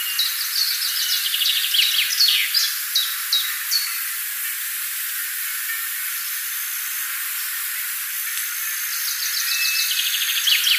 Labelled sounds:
Common Buzzard (Buteo buteo)
- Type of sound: call